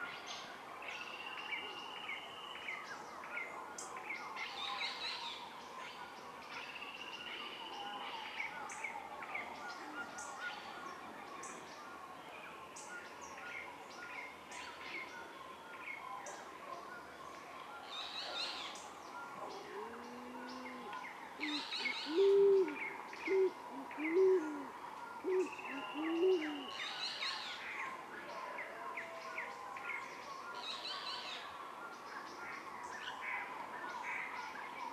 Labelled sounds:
Scaled Pigeon (Patagioenas speciosa)
- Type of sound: song